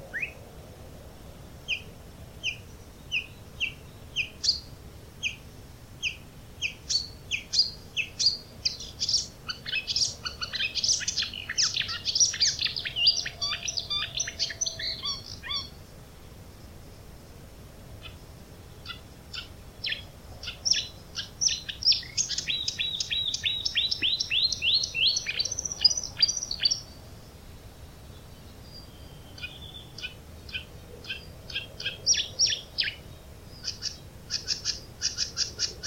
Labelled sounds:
Marsh Warbler (Acrocephalus palustris)
- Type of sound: song